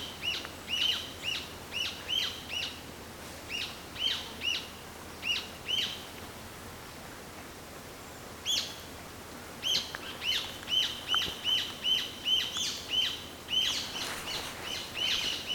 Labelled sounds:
Rufous-tailed Jacamar (Galbula ruficauda)